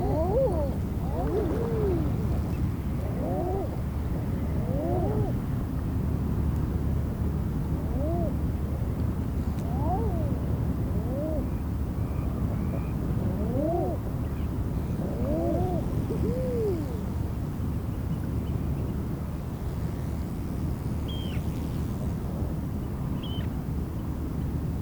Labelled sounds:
Common Eider (Somateria mollissima)
- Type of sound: song